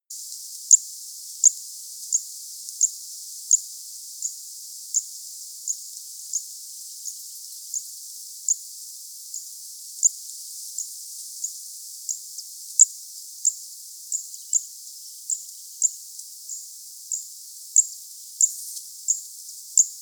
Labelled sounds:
Zitting Cisticola (Cisticola juncidis)
- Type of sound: song
- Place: Unguja Ukuu (western part of Jozani NP_rarely visited_includes birds from just outside the forest), Tanzania
- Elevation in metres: 35
- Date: 2021-01-25 10:57
- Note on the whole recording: Song display 30 meters or more above ground